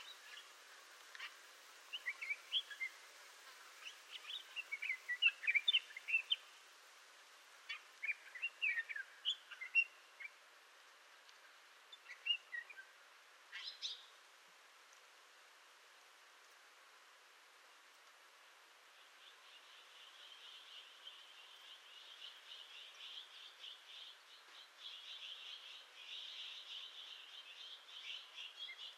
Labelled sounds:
Scott's Oriole (Icterus parisorum)
- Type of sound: subsong